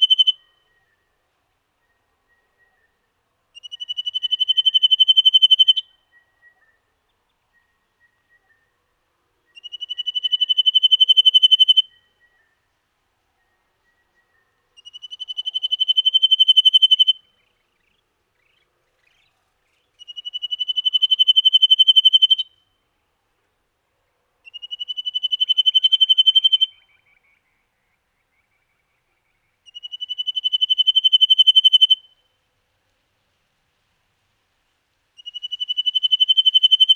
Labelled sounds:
Chestnut Quail-thrush (Cinclosoma castanotum)
- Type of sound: song